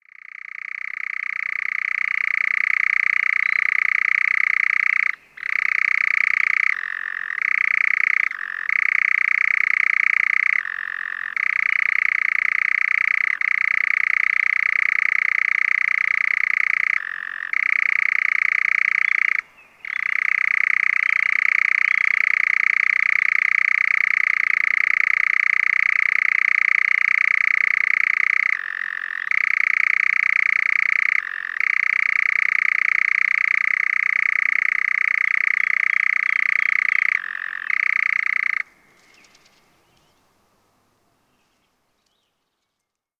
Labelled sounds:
European Nightjar (Caprimulgus europaeus)
- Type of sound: song
- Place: Björklunden, Falun Municipality, Dalarnas län, Sweden
- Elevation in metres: 170
- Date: 2020-06-14 00:30